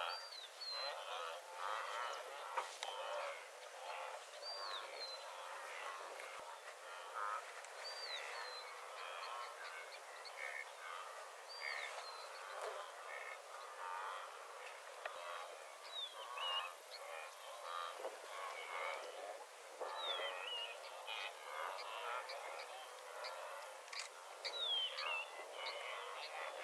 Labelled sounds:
Rufous-naped Lark (Mirafra africana)
- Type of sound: call